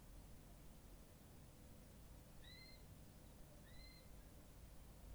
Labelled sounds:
Little Grebe (Tachybaptus ruficollis)
- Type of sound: nocturnal flight call
- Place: Great Britain (near Ulverston), Cumbria, England, United Kingdom
- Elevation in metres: 20
- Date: 2020-05-04 01:38
- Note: Squeal call, recorded over urban area